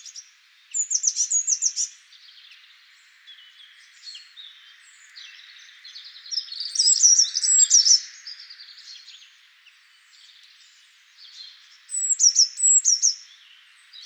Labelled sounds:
Eurasian Blue Tit (Cyanistes caeruleus)
- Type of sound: call